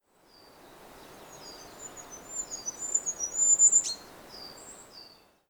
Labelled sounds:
Goldcrest (Regulus regulus)
- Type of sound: song
- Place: Saint-Agnan-en-Vercors, Drôme, Rhône-Alpes, France
- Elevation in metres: 1500
- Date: 2015-06-19 18:00